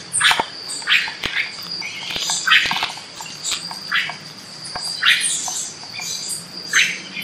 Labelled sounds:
Red-rumped Cacique (Cacicus haemorrhous)
- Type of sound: call
- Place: São Francisco do Sul, Estrada Eduardo Ledoux, Santa Catarina, Brazil
- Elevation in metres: 20
- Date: 2022-05-15 8:32